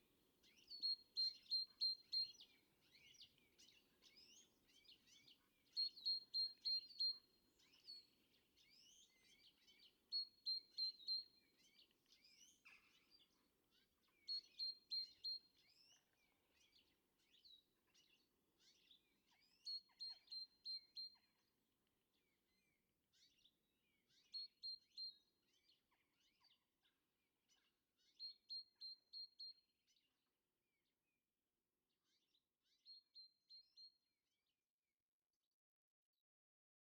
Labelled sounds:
Great Tit (Parus major)
- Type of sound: song